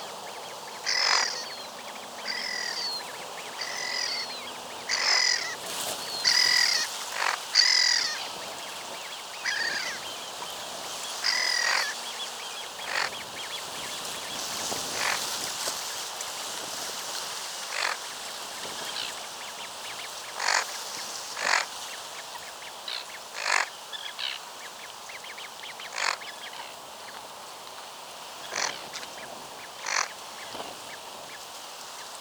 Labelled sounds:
Eurasian Wigeon (Mareca penelope)
- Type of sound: call